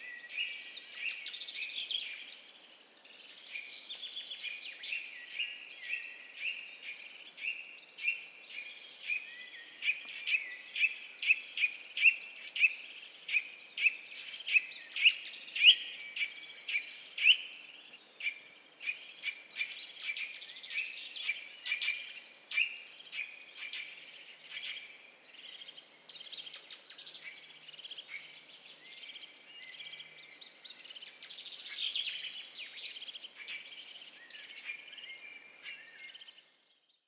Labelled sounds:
Eurasian Nuthatch (Sitta europaea)
- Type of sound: call